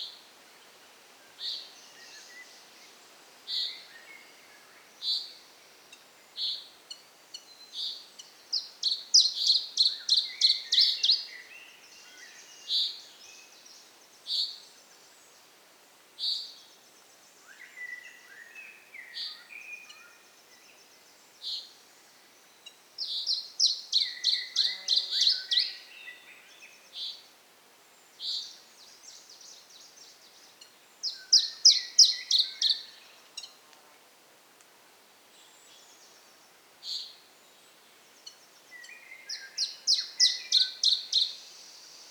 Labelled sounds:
Common Chiffchaff (Phylloscopus collybita)
- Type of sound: song